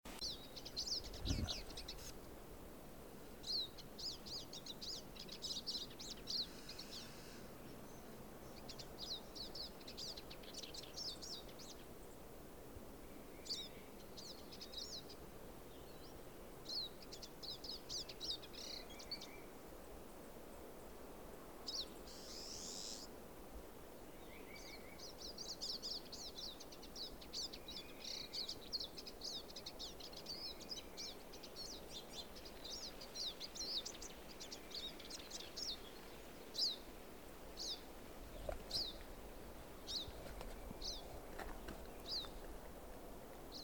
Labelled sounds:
Pine Siskin (Spinus pinus)
- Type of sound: call, song
- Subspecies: macropterus
- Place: Observatorio area, Sierra San Pedro Martir, Baja California, Mexico
- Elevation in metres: 2400
- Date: 2001-06-15